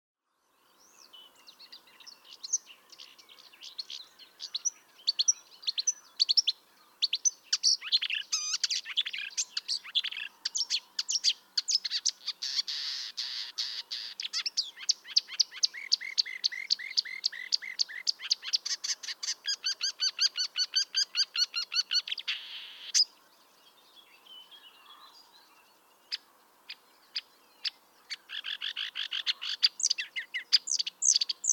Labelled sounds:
Marsh Warbler (Acrocephalus palustris)
- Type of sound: song
- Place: Mechels Broek, Mechelen, Antwerpen, Belgium
- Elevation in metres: 0
- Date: 2020-05-31 06:50